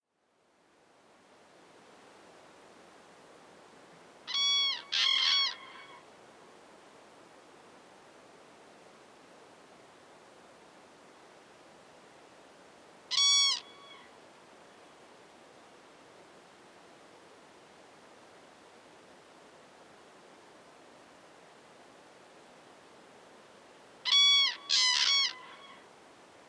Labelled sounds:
Common Crane (Grus grus)
- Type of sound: call
- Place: Järveküla, Tarvastu Parish, Viljandi County, Estonia
- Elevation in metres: 50
- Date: 2022-08-26 06:30
- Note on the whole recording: 2 birds in the field, some echo. Hpf